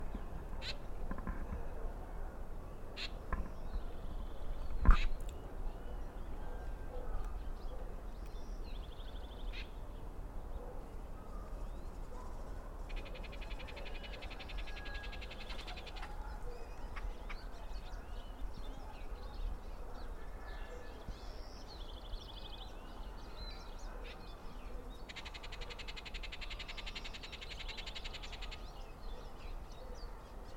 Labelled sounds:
Black-backed Oriole (Icterus abeillei)
- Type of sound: call
- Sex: male
- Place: Parque Estatal Cerro Punhuato, Mexico
- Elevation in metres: 2200
- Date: 2017-05-19 10:00
- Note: Single male calling while foraging on tree canopy, also a pair of chattering calls almost at the end